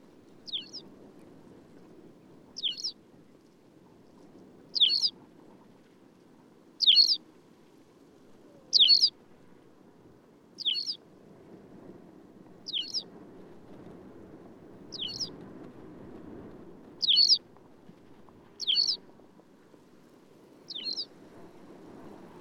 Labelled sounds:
Tawny Pipit (Anthus campestris)
- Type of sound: song
- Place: near Akku, Kazakhstan
- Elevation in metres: 170
- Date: 2011-05-13 11:56